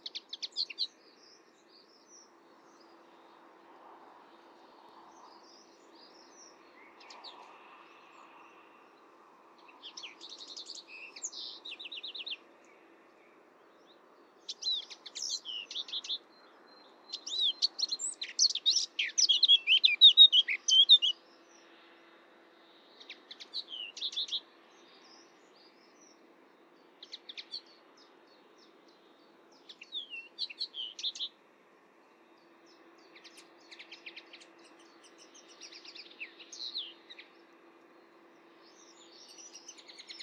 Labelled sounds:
Common Linnet (Linaria cannabina)
- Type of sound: song